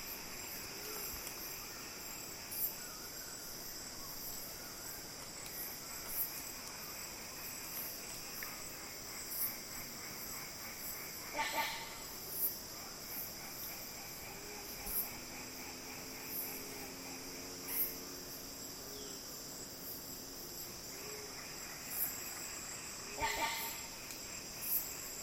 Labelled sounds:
Halmahera Paradise-crow (Lycocorax pyrrhopterus)
- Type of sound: alarm call